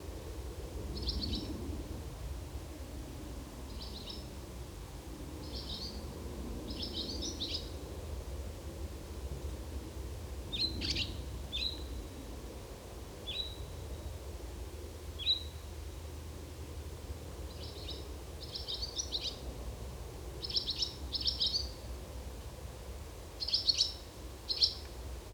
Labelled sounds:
Barn Swallow (Hirundo rustica)
- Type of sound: song
- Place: Knockabbey, Louth, County Louth, Ireland
- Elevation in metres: 40
- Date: 2023-05-03 04:30